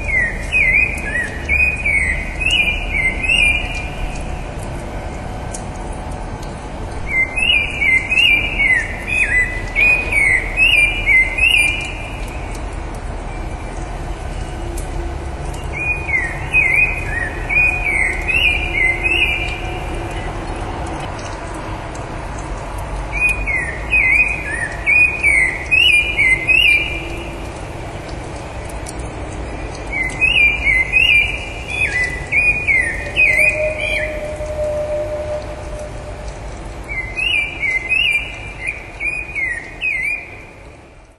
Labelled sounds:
Rufous-bellied Thrush (Turdus rufiventris)
- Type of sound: song